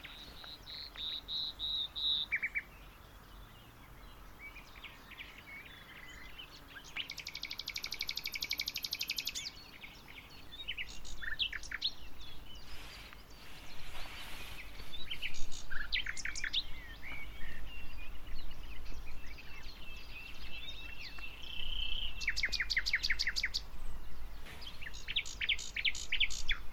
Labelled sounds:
Common Nightingale (Luscinia megarhynchos)
- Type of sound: call, song
- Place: Region Hannover (near Uetze), Niedersachsen, Germany
- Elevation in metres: 50
- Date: 2021-04-30 12:57